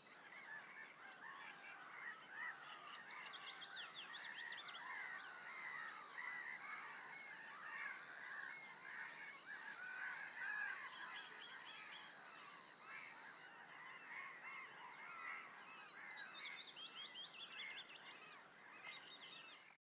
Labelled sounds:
Eurasian Penduline Tit (Remiz pendulinus)
- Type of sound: call